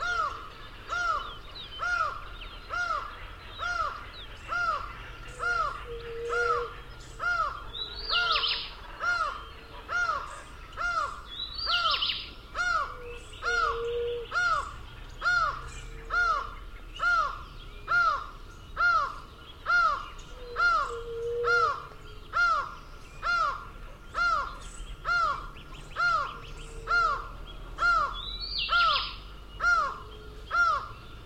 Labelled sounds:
Laughing Falcon (Herpetotheres cachinnans)
- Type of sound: song